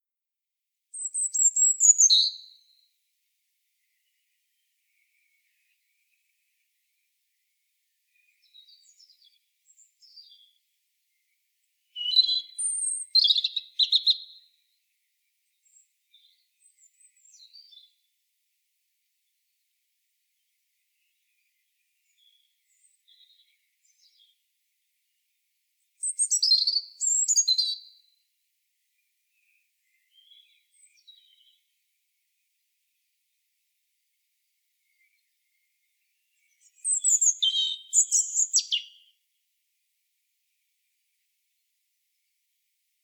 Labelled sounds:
European Robin (Erithacus rubecula)
- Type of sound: song
- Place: Essen-Werden, Ruhrgebiet, Nordrhein-Westfalen, Germany
- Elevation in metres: 90
- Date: 2017-03-26 05:45